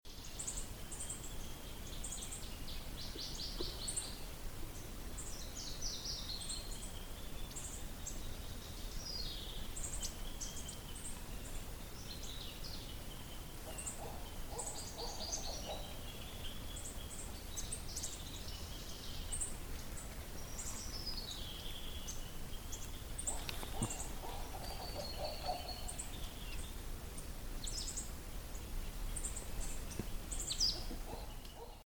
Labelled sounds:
Abyssinian Slaty Flycatcher (Melaenornis chocolatinus)
- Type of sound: call
- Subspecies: chocolatinus
- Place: Menagesha National Forest, Ethiopia
- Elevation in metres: 2680
- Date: 2010-12-18 9:45